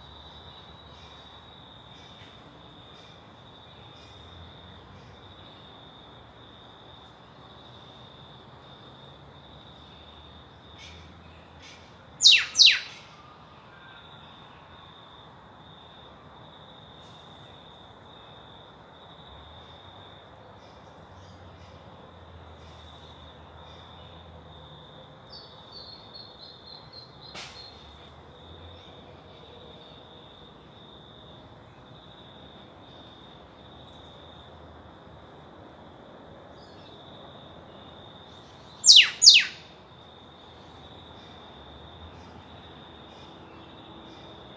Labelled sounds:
Eastern Whipbird (Psophodes olivaceus)